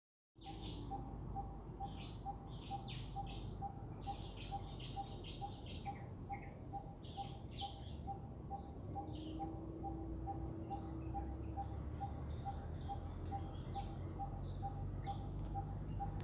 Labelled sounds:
Coppersmith Barbet (Psilopogon haemacephalus)
- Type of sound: song
- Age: adult
- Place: Sumatra, Kabupaten Pelalawan, Riau, Indonesia
- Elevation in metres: 30
- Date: 2020-06-27 15:30